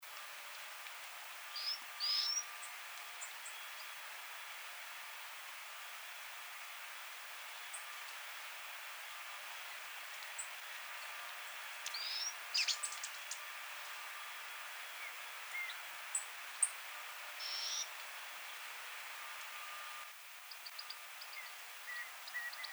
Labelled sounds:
White-banded Tyrannulet (Mecocerculus stictopterus)
- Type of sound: call
- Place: 1km W Laguna Papallacta, Napo, Ecuador
- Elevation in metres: 3580
- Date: 1997-08-05 15:00
- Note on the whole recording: Natural call from bird in a small mixed flock 3-4m up in elfin forest